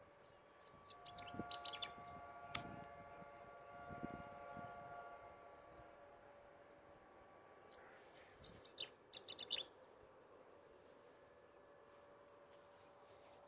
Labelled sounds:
Striated Grassbird (Megalurus palustris)
- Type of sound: alarm call, call, song
- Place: BTPS Tapti River, India
- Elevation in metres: 190
- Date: 2018-02-17